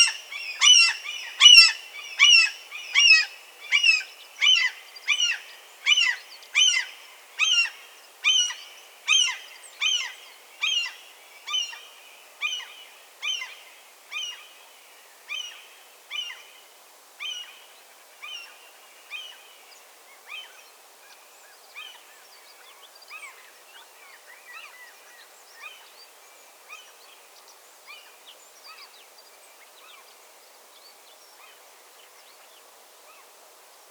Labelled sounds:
Common Gull (Larus canus)
- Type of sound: call